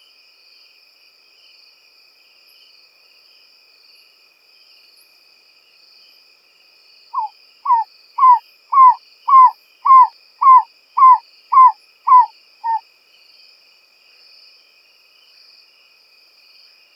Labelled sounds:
African Barred Owlet (Glaucidium capense)
- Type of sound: song